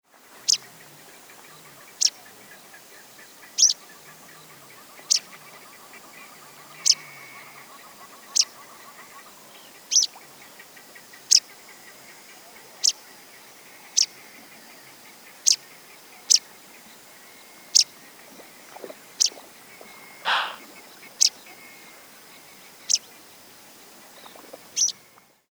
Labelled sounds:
African Pipit (Anthus cinnamomeus)
- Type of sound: alarm call
- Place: Bushwillow Estate, Vaalkop Dam Nature Reserve, near Beestekraal, North West, South Africa
- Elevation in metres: 1000
- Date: 2015-12-24 18:00
- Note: Intense alarm calls from a bird just before sunset. Probably had a nest nearby. There is also some mammal calling - possibly an Impala